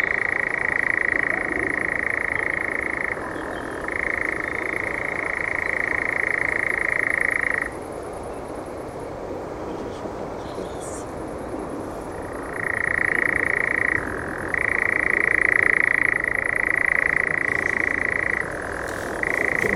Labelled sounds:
European Nightjar (Caprimulgus europaeus)
- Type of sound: song